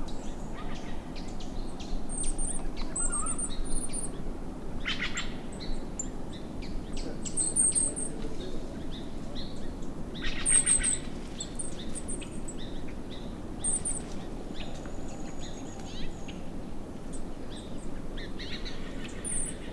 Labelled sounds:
Golden-crowned Kinglet (Regulus satrapa)